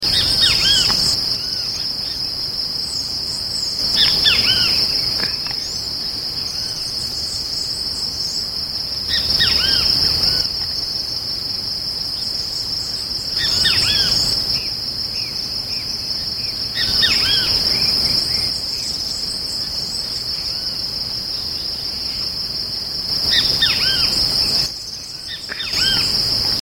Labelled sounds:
Great Kiskadee (Pitangus sulphuratus)
- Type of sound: song
- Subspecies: maximiliani
- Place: Viçosa, Minas Gerais, Brazil
- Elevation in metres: 800
- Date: 2011-04-14 10:00